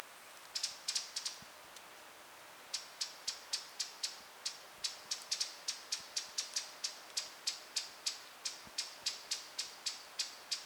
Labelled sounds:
Pale Thrush (Turdus pallidus)
- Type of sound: alarm call, call
- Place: Khinganskiy Zapovednik, Russian Federation
- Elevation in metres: 170
- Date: 2017-05-11 20:00